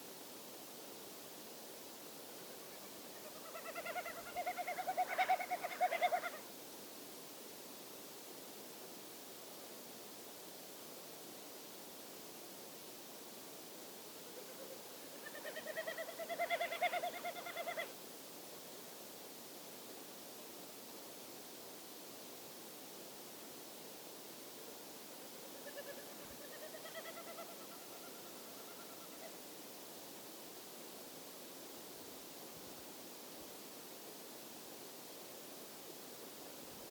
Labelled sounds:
Wilson's Snipe (Gallinago delicata)
- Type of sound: song